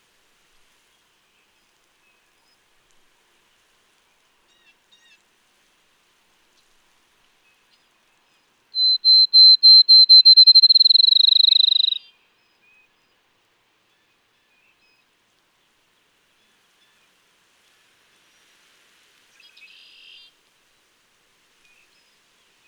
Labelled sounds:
Field Sparrow (Spizella pusilla)
- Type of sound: song